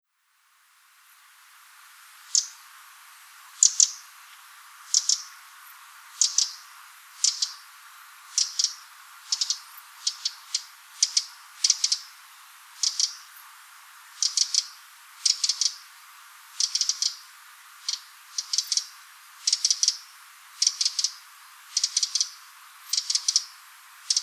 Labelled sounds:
Eurasian Wren (Troglodytes troglodytes)
- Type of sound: alarm call
- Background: European Tree Frog (Hyla arborea)
- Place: Naturpark Stromberg-Heuchelberg, Baden-Württemberg, Germany
- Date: 2014-09-06
- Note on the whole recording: Overgrown clearing in mixed forest, sunset